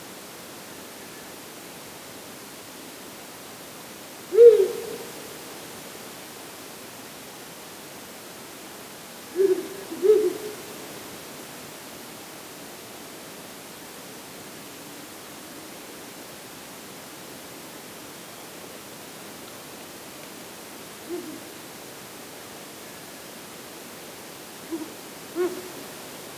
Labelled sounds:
Ural Owl (Strix uralensis)
- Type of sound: duet